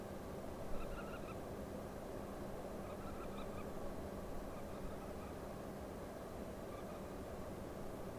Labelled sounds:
Common Moorhen (Gallinula chloropus)
- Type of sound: nocturnal flight call
- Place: Lattes, Hérault, Occitanie, France
- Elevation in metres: 10
- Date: 2020-04-13 03:00